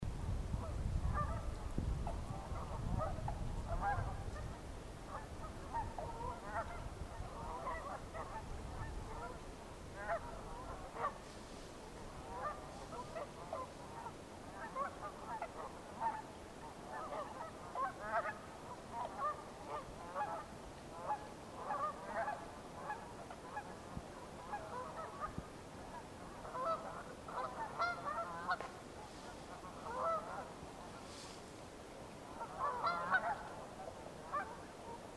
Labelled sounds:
Canada Goose (Branta canadensis)
- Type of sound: call
- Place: Bombay Hook NWR, Kent, Delaware, United States
- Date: 2012-12-28 15:45
- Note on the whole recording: About 200 to 300 birds in a pond. At some points in the recording, there is a lot of honking. At these points the birds are fighting for positions in the pond, accompanied by flapping wings